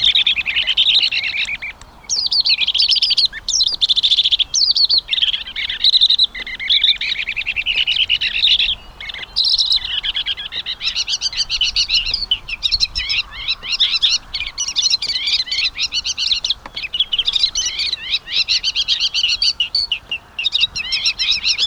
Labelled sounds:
Melodious Lark (Mirafra cheniana)